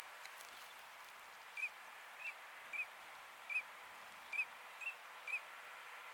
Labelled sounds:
Eurasian Teal (Anas crecca)
- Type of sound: call
- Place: Tarragonès (near Vilaseca), Tarragona, Cataluña, Spain
- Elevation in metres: 20
- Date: 2021-03-18 10:30
- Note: high-pass filtered at 2Khz